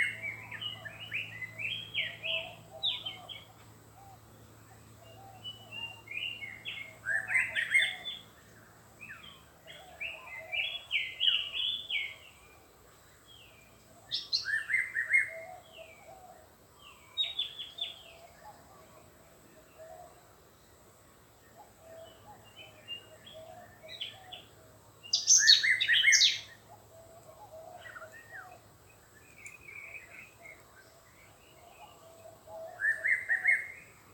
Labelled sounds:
Rainbow Pitta (Pitta iris)
- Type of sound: song